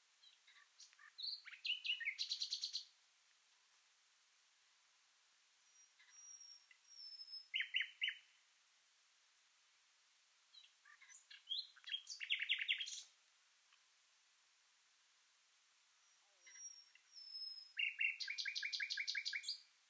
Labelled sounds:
Common Nightingale (Luscinia megarhynchos)
- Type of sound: song